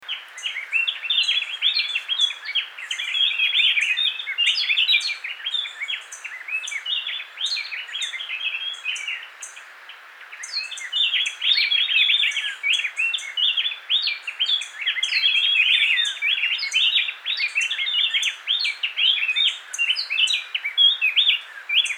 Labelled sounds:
White-breasted Wood Wren (Henicorhina leucosticta)
- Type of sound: song
- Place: Tapanti National Park, Provincia de Cartago, Costa Rica
- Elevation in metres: 1500
- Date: 2016-12-06 11:12